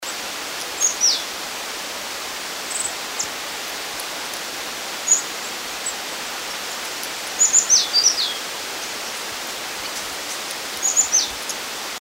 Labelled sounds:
Coal Tit (Periparus ater)
- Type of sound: call
- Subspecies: melanolophus
- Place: Rhododendron forest, Vinyak, Uttarakhand, India
- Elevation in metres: 2200
- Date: 2011-03-02